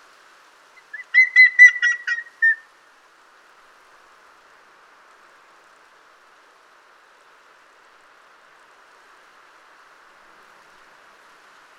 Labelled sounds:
Grey-headed Woodpecker (Picus canus)
- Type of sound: call